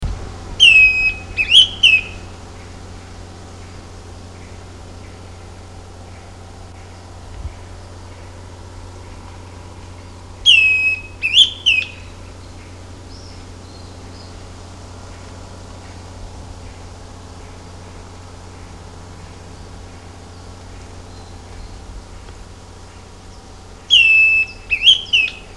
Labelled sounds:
Greenish Schiffornis (Schiffornis virescens)
- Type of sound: song
- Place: Sendero Tres Picos, Parque Nacional do Itatiaia, Itatiaia, Rio de Janeiro, Brazil
- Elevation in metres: 850
- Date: 2001-10-22 08:00